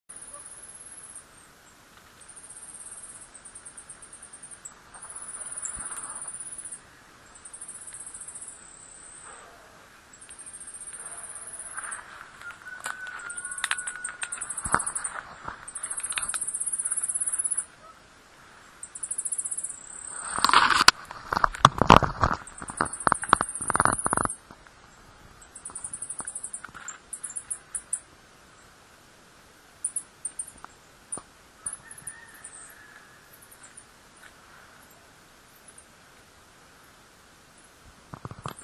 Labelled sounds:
Pearled Treerunner (Margarornis squamiger)
- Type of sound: call
- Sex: male
- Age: adult
- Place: Guasca, Cundinamarca, Colombia
- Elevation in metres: 3000
- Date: 2009-11-17 08:30